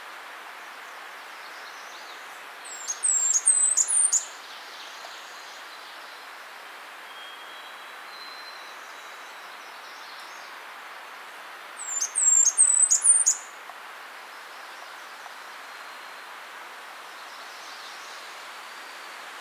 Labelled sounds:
Blackburnian Warbler (Setophaga fusca)
- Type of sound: song